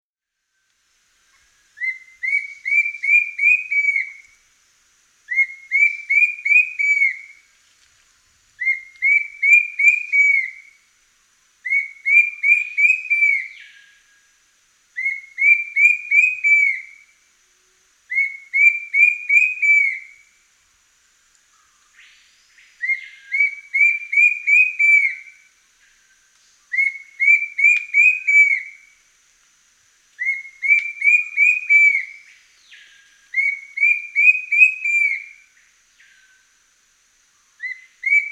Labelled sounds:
Citron-bellied Attila (Attila citriniventris)
- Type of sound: song
- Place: Allpahuayo - Mishana Reserve, Loreto, Peru
- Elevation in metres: 120
- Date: 2010-07-19 08:50